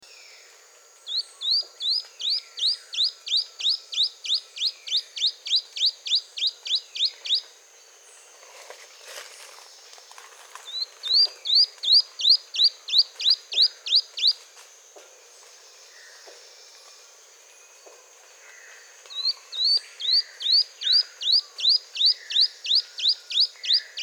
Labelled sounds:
Plain-throated Antwren (Isleria hauxwelli)
- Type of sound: song
- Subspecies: hauxwelli
- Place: Cristalino Jungle Lodge, MT, Brazil
- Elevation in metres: 250
- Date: 2009-08-22 07:55